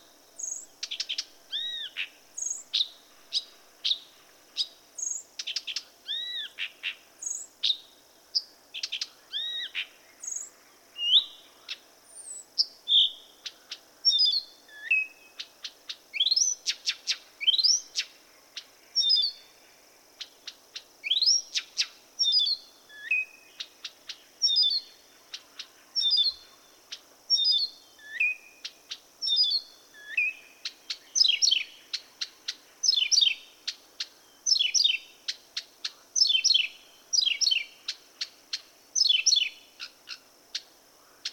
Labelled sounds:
Blyth's Reed Warbler (Acrocephalus dumetorum)